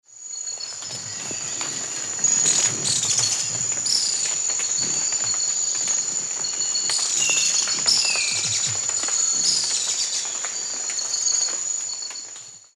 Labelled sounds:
Bronze-tailed Plumeleteer (Chalybura urochrysia)
- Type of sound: call
- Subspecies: urochrysia
- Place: Esmeraldas: Playa de Oro, village and vicinity, Río Santiago, Ecuador
- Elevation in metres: 130
- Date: 1997-08-12